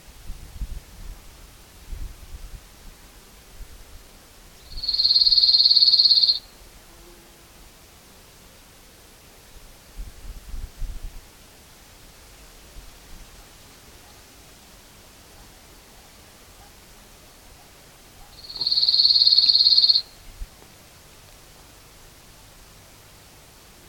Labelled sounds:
Cirl Bunting (Emberiza cirlus)
- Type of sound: song